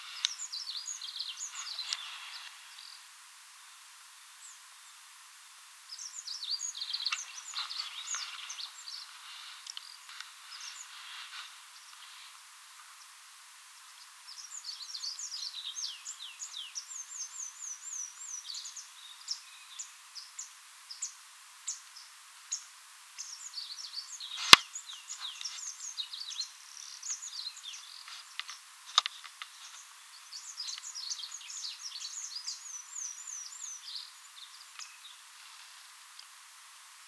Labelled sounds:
Olive-backed Pipit (Anthus hodgsoni)
- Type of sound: song
- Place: Rechka Mishiha village at Baikal Ringing Station, Tankhoy, Irkutsk, Russian Federation
- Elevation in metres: 461
- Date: 2018-05-26 06:17